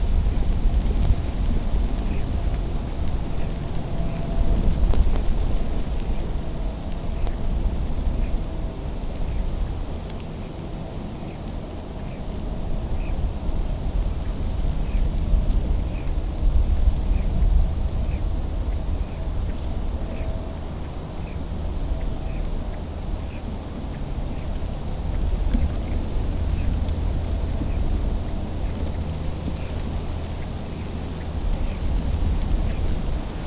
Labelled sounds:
Eurasian Dotterel (Charadrius morinellus)
- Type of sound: nocturnal flight call
- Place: Arrondissement de Rambouillet (near Rochefort-en-Yvelines), Yvelines, Île-de-France, France
- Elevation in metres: 140
- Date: 2021-08-24 05:00